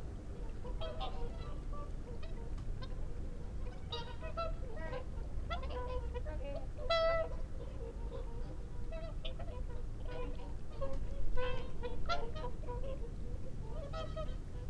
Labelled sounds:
Whooper Swan (Cygnus cygnus)